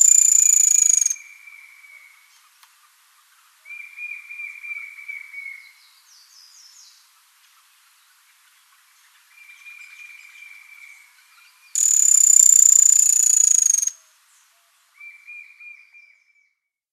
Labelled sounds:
Ochre-collared Piculet (Picumnus temminckii)
- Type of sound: song